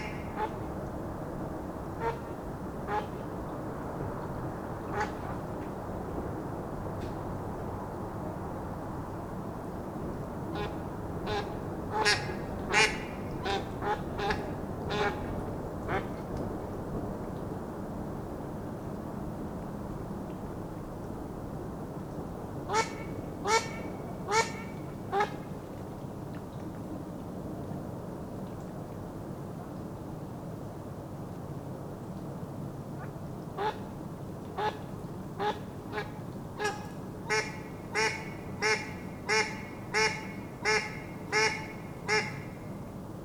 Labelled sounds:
Mallard (Anas platyrhynchos)
- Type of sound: call